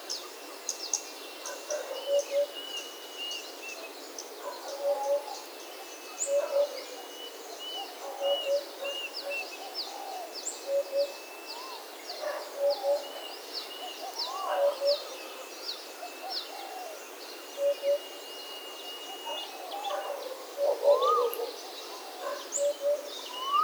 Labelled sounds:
Eurasian Hoopoe (Upupa epops)
- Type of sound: song
- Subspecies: longirostris
- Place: Krathum Rai (near Bangkok), Nong Chok, Krung Thep Maha Nakhon, Thailand
- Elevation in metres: 0
- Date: 2024-03-25 08:57